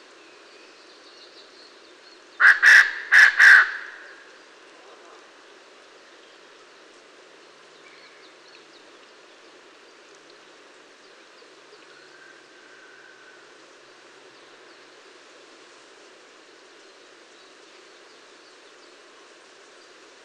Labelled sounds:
Koklass Pheasant (Pucrasia macrolopha)